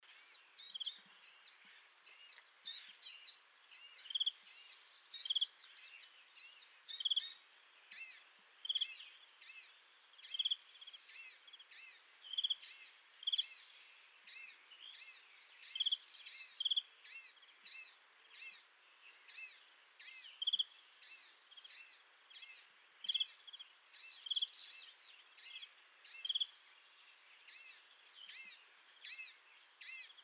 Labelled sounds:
Blue-grey Gnatcatcher (Polioptila caerulea)
- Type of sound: call, song
- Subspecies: obscura
- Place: Cave Creek Canyon, Middle Fork, Chiricahua Mountains, Cochise County, Arizona, United States
- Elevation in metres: 1600
- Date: 2015-05-29 05:14
- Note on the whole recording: "singing" from the crowns of fairly short oaks on a hillside in partly burned woodland; twitching back and forth as it sang from inside crowns, changing trees several times; louder later in the recording; changes "song type" several times